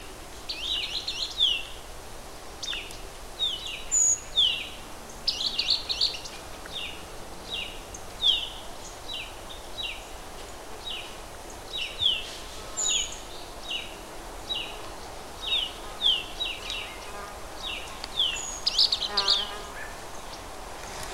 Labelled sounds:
Northern Tufted Flycatcher (Mitrephanes phaeocercus)
- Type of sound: song
- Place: Floripondio road, Volcan de Nieve, Jalisco, Mexico
- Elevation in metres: 2400
- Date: 2002-03-25 09:00
- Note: ID certainty 100%. (Archiv. tape 141 side B track 1 seq. C)